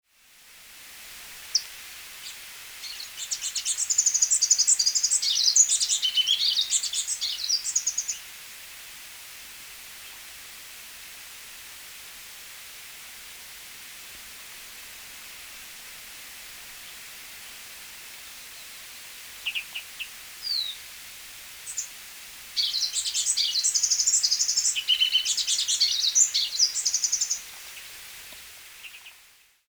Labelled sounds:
Western Miombo Sunbird (Cinnyris gertrudis)
- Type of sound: song
- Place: Mutinondo Wilderness area, Northern Province, Zambia
- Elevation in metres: 1500
- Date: 2020-05-19